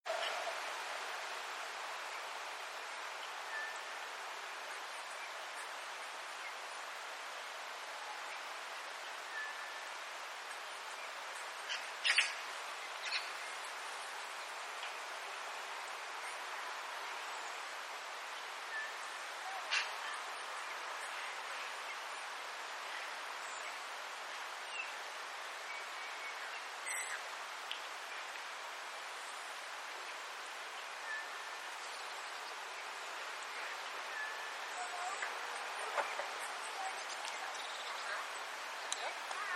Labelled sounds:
Eurasian Bullfinch (Pyrrhula pyrrhula)
- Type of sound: song, subsong
- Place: Amersfoort, Amersfoort, Utrecht, Netherlands
- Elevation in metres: 10
- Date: 2021-01-24 14:08
- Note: a male and female phyrrula phyrrula are often seen and heard there; I suppose the song is theirs. Compare with XC595642. courtship song or subsong? Especcially at 0.25-0.28 a nice motive. Recording with Sony cybershot camera and MS2T converted to MP3 with high pass filter and amplified 30 dB with wireless (signal?)